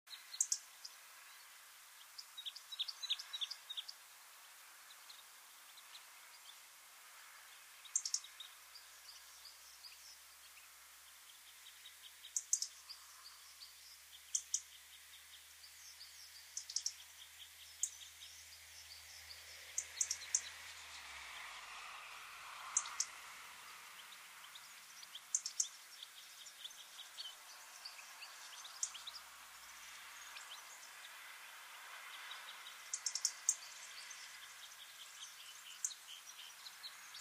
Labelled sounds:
European Robin (Erithacus rubecula)
- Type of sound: call
- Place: refugio de la serpiente, estepa, Sevilla, Andalucía, Spain
- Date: 2015-12-21